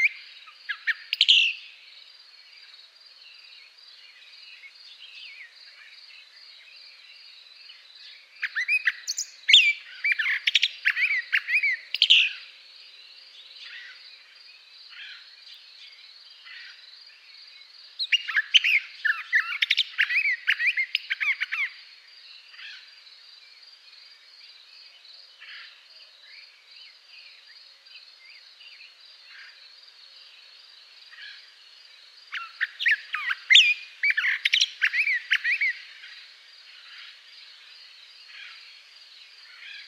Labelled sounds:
Curve-billed Thrasher (Toxostoma curvirostre)
- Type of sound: song